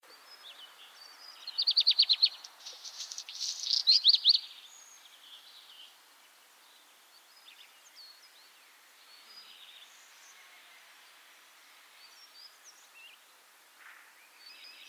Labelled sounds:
Black Redstart (Phoenicurus ochruros)
- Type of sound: song
- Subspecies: gibraltariensis
- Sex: male
- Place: Rochegude, Drôme, Auvergne-Rhône-Alpes, France
- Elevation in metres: 140
- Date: 2019-05-10 09:00
- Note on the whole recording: Bird singing from the walls of the castle in Rochegude, very close to a large pleasure park and overlooking buildings with other nesting Black Redstarts. Noted as male based on plumage, same bird as in XC473244. Lots of Common Redstarts also in the vicinity. Distance: ~5m Edits: -12dB high-pass filter at 1800Hz Equipment: Sennheiser ME66/K6, Rycote Windjammer, Tascam DR-05